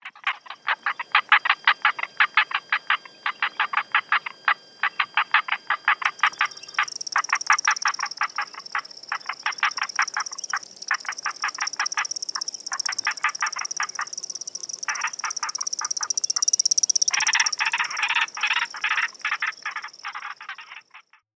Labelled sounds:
Northern Black Korhaan (Afrotis afraoides)
- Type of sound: call
- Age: adult
- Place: Emthanjeni Local Municipality, Bo-Karoo, Northern Cape, South Africa
- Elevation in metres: 1300
- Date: 2020-10-16 06:00
- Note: Flight calls from flock